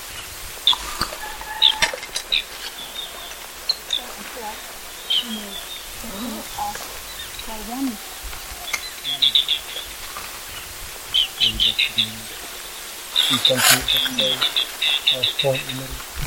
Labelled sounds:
Asian Green Bee-eater (Merops orientalis)
- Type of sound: call
- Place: Tmat Boey, Preah Vihear Province, Cambodia
- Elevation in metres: 70
- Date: 2015-02-08 10:30